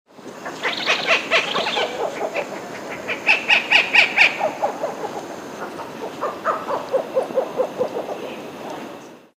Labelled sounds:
Rufous-legged Owl (Strix rufipes)
- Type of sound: call
- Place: PN Los Alerces-Lago Verde, Chubut, Argentina